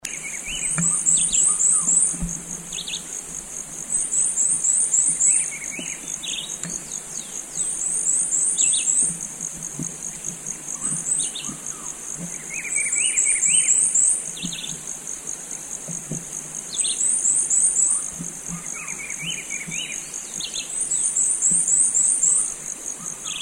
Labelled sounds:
Fawn-breasted Tanager (Pipraeidea melanonota)
- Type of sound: song
- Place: APA Capivari Monos, São Paulo, SP, Brazil
- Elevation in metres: 700
- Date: 2010-11-19 07:00